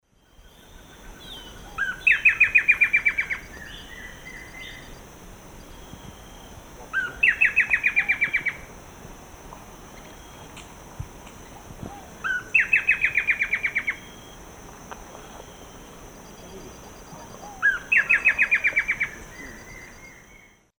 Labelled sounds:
Blackish Antbird (Cercomacroides nigrescens)
- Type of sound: song
- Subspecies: aequatorialis
- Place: Napo: km 11.6 Narupa-Loreto road, Ecuador
- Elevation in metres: 1275